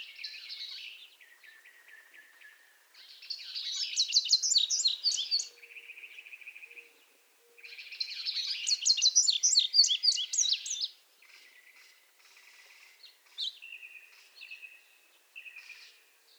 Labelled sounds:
Indigo Bunting (Passerina cyanea)